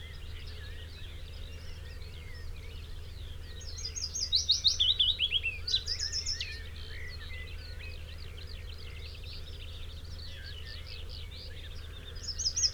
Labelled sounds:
Willow Warbler (Phylloscopus trochilus)
- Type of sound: song